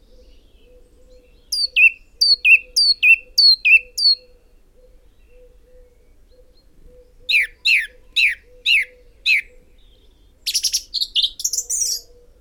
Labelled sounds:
Song Thrush (Turdus philomelos)
- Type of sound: song